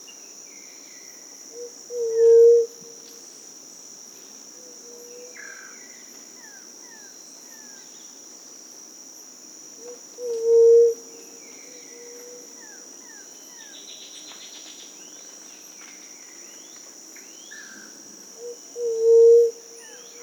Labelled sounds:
White-tipped Dove (Leptotila verreauxi)
- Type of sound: song
- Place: Rio Claro, Doradal, Antioquia, Colombia
- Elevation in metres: 400
- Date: 2018-07-15 09:00